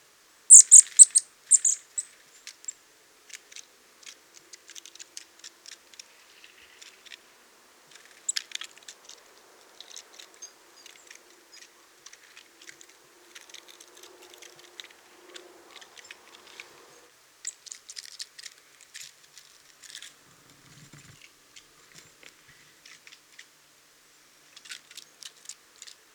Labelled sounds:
Eurasian Nuthatch (Sitta europaea)
- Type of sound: flight call
- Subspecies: asiatica
- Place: Tosontsengel, Zavkhan, Mongolia
- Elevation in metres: 2100
- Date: 2022-09-07 14:00